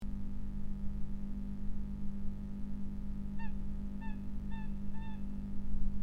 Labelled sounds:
Eurasian Coot (Fulica atra)
- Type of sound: nocturnal flight call
- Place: Arrondissement de Lisieux (near Petiville), Calvados, Normandie, France
- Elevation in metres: 20
- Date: 2024-02-05 03:00